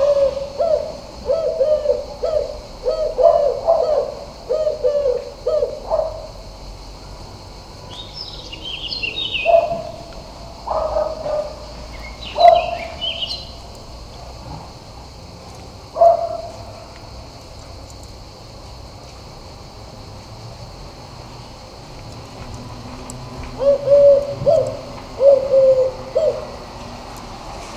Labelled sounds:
Eurasian Collared Dove (Streptopelia decaocto)
- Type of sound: song